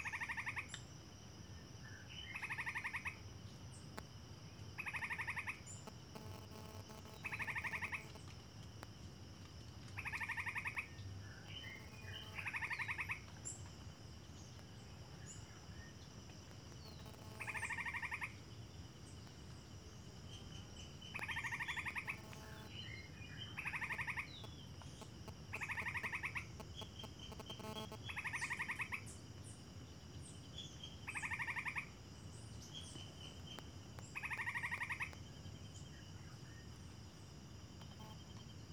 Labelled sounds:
White-crowned Tapaculo (Scytalopus atratus)
- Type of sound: song